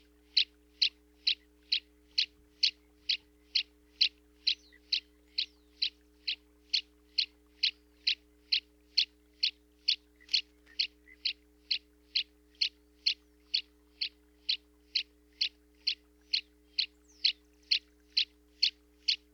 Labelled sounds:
Jalca Tapaculo (Scytalopus frankeae)
- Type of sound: song